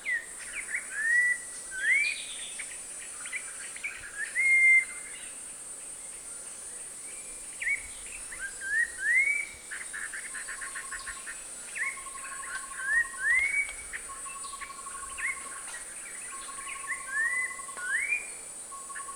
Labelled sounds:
Tanzanian Illadopsis (Illadopsis distans)
- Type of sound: song